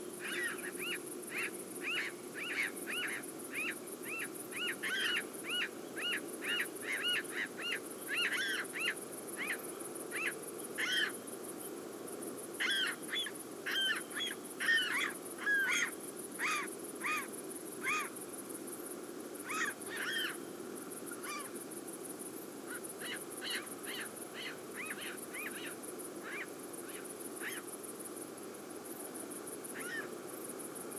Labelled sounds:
Common Gull (Larus canus)
- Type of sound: flight call
- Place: Orp-Jauche, Brabant Wallon, Wallonie, Belgium
- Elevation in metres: 100
- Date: 2021-09-04 00:42